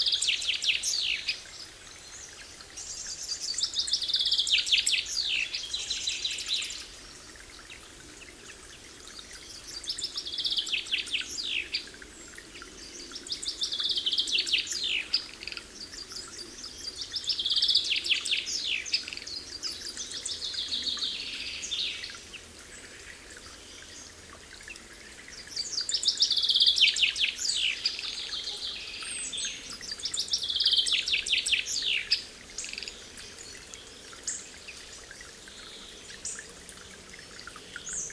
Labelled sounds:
Hawfinch (Coccothraustes coccothraustes)
- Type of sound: song